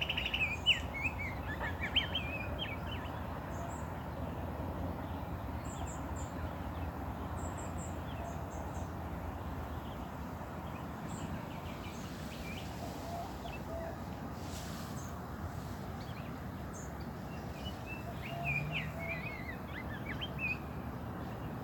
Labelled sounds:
Grey Whistler (Pachycephala simplex)
- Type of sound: song